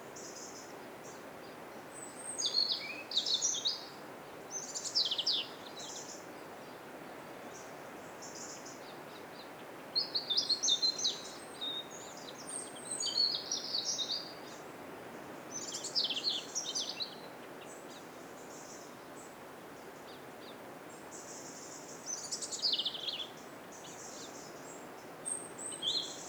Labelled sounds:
European Robin (Erithacus rubecula)
- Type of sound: song
- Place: Vila Nova de Cacela (near Tavira), Vila Real de Santo António, Faro, Portugal
- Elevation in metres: 0
- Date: 2019-10-25 18:45